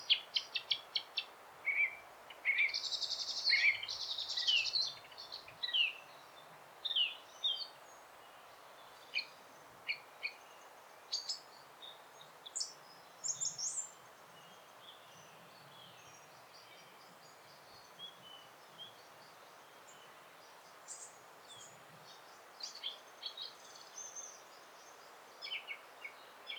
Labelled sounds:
Song Thrush (Turdus philomelos)
- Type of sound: song
- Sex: male
- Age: adult
- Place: Gmina Podegrodzie (near Podegrodzie), nowosądecki, Lesser Poland Voivodeship, Poland
- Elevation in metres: 300
- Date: 2022-04-24 20:30